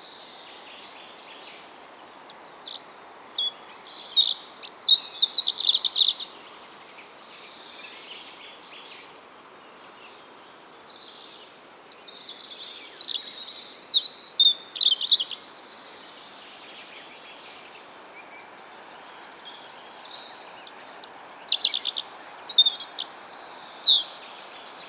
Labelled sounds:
European Robin (Erithacus rubecula)
- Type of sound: song